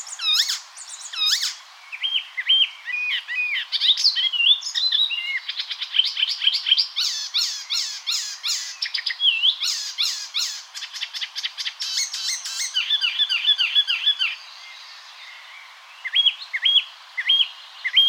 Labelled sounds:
Icterine Warbler (Hippolais icterina)
- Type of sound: song